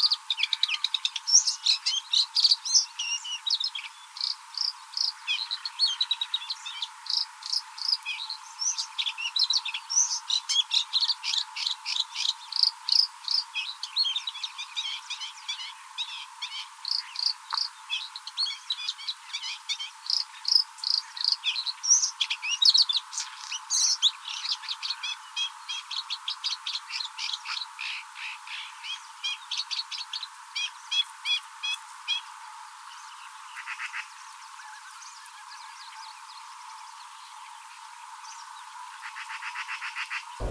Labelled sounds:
Bluethroat (Luscinia svecica)
- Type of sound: song